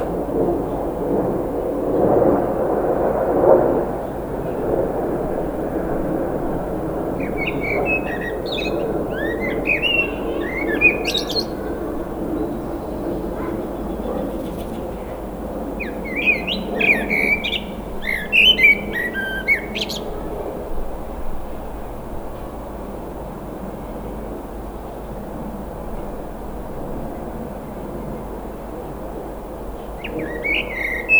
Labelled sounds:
Common Blackbird (Turdus merula)
- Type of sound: song